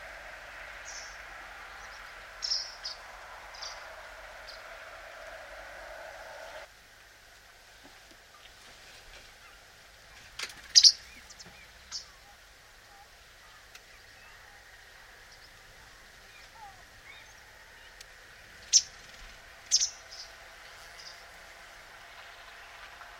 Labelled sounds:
White Wagtail (Motacilla alba)
- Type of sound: call
- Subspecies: alba
- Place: Straumsbukta SNI, Norway
- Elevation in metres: 10
- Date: 2014-08-24 09:45
- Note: Bird on ground. Zoom H6 and Telinga stereo Small parabola